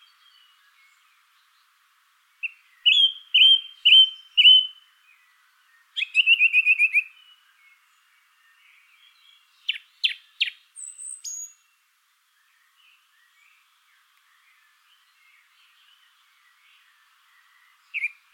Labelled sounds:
Song Thrush (Turdus philomelos)
- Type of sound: song